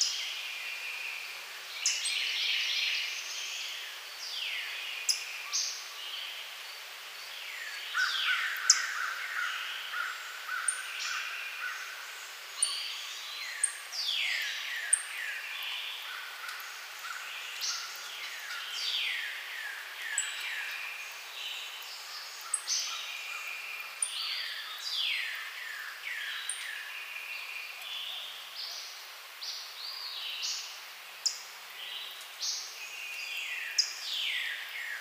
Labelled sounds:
Hooded Warbler (Setophaga citrina)
- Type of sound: call